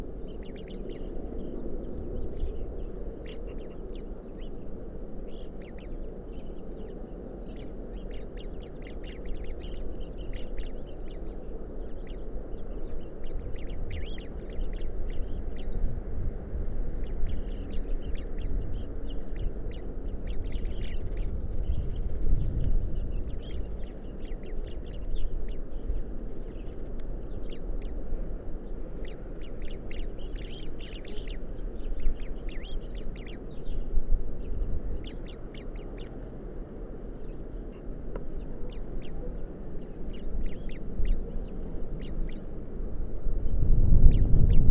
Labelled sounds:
Evening Grosbeak (Hesperiphona vespertina)
- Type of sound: call
- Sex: female, male
- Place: Sister-City Park, Pocatello, Bannock County, Idaho, United States
- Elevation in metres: 1468
- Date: 2018-03-04 09:05
- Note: This flock of type 1 Evening Grosbeaks are the same as XC406289 and were foraging in Russian Olives and nearby Rocky Mountain Junipers on the edge of the grassy park and low-quality sagebrush steppe with scattered and clumped junipers. The birds perched atop the Russian Olive mostly calling and perching. They foraged some but mostly focused their feeding attention on the junipers. The flock sex ratio appeared to be mostly females. The weather was mostly cloudy with a foot of fairly fresh snow. Intermittent breeze and cold temperatures